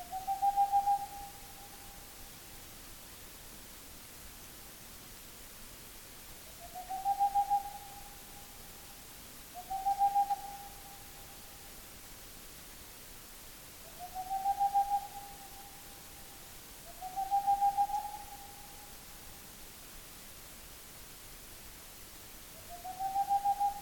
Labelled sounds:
Boreal Owl (Aegolius funereus)
- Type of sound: song